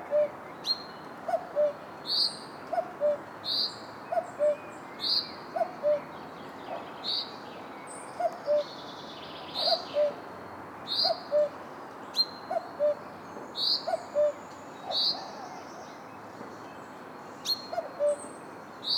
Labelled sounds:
Common Cuckoo (Cuculus canorus)
- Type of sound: song